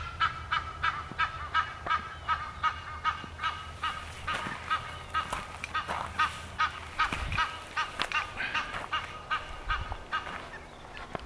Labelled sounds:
Egyptian Goose (Alopochen aegyptiaca)
- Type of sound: call